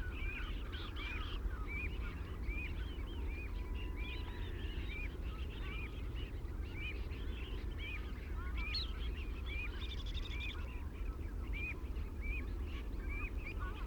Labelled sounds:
Black-headed Gull (Chroicocephalus ridibundus)
- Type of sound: call